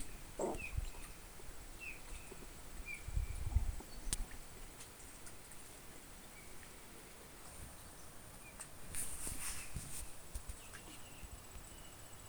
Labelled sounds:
Western Osprey (Pandion haliaetus)
- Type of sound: call
- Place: Abitibi-Ouest Regional County Municipality (near Duparquet), Abitibi-Témiscamingue, Quebec, Canada
- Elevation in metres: 280
- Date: 2023-08-04 14:00
- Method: in the hand